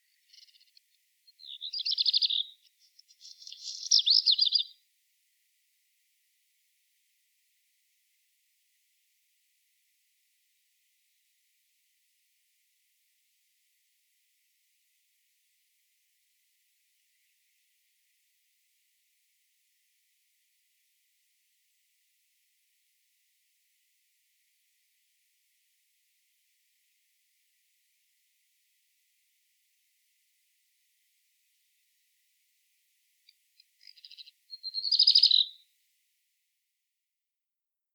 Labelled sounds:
Black Redstart (Phoenicurus ochruros)
- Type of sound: song